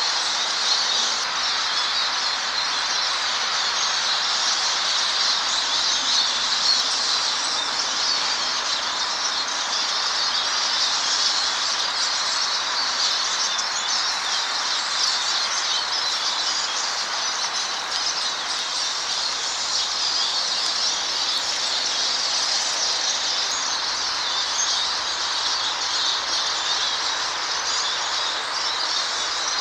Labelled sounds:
Eurasian Siskin (Spinus spinus)
- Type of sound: call